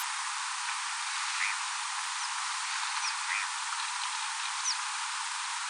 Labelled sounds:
European Nightjar (Caprimulgus europaeus)
- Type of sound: flight call
- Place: Kortrijk, West-Vlaanderen, Vlaams Gewest, Belgium
- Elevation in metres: 50
- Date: 2015-09-16 08:00
- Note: in migration flight